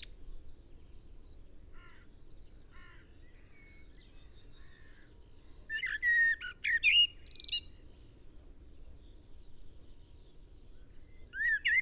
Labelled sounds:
Common Blackbird (Turdus merula)
- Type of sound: song